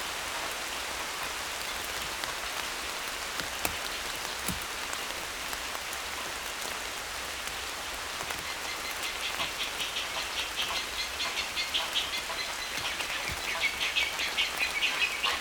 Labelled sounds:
Grey Heron (Ardea cinerea)